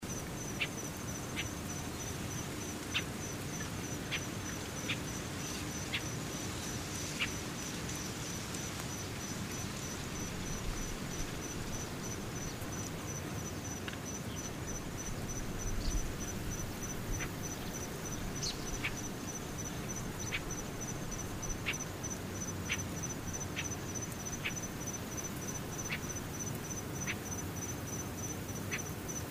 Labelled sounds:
Siberian Rubythroat (Calliope calliope)
- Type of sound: call
- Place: Shanshang District, Tainan City, Taiwan
- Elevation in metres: 70
- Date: 2013-12-14 10:23